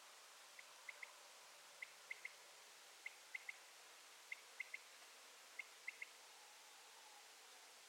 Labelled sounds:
Common Quail (Coturnix coturnix)
- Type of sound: flight call, nocturnal flight call, song
- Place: Hov, Uppsala, Uppsala län, Sweden
- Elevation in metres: 30
- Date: 2022-05-21 00:32